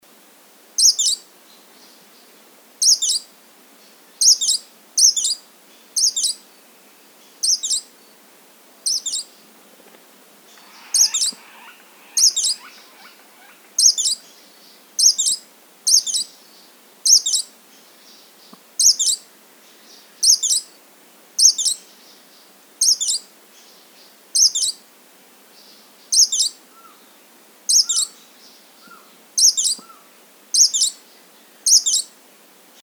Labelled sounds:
Scale-throated Hermit (Phaethornis eurynome)
- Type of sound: lekking
- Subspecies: eurynome
- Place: Boa Nova, BA - dry forest, Brazil
- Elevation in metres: 700
- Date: 2007-09-21 05:58
- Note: In dry forest